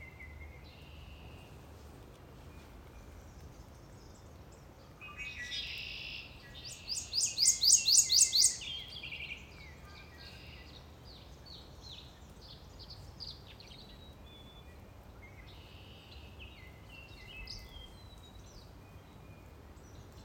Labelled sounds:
Prothonotary Warbler (Protonotaria citrea)
- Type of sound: song